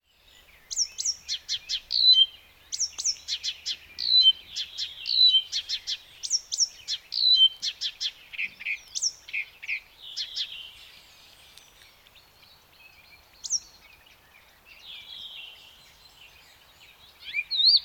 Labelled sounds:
Blyth's Reed Warbler (Acrocephalus dumetorum)
- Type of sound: song
- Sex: male
- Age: adult
- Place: Golfbanan, Gävle Municipality, Gävleborgs län, Sweden
- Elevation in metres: 0
- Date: 2021-06-20 05:30